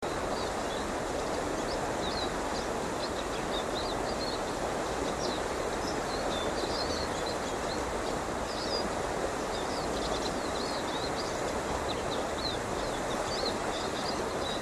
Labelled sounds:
Eurasian Siskin (Spinus spinus)
- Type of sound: call, song
- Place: Parque Da Ponte (near Braga), Braga, Braga, Portugal
- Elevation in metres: 170
- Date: 2020-01-21 10:59
- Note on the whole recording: Flock near Este river